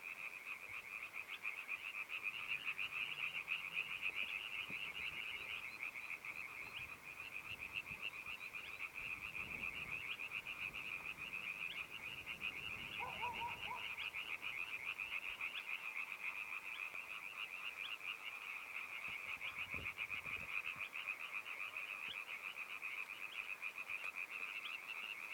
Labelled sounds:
Spotted Crake (Porzana porzana)
- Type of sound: song